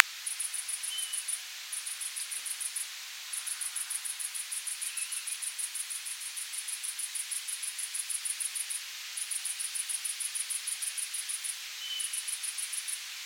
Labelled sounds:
European Golden Plover (Pluvialis apricaria)
- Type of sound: nocturnal flight call
- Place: Bremerhaven, Bremen, Germany
- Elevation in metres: 10
- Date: 2020-08-31 02:30